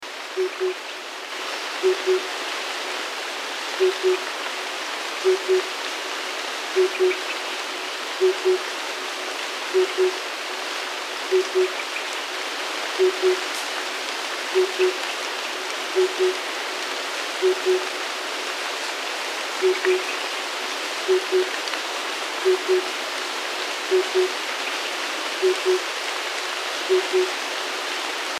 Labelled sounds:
Oriental Cuckoo (Cuculus optatus)
- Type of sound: song
- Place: Asahidake Ski LIft, bottom, Hokkaido Prefecture, Japan
- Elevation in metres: 1100
- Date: 2013-06-21 17:07